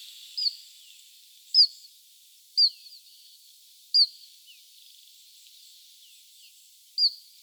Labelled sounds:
Grey-capped Social Weaver (Pseudonigrita arnaudi)
- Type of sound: call, flight call
- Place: Sajiloni (near Kajiado), Central, Kajiado County, Kenya
- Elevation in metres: 1700
- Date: 2022-04-18 11:00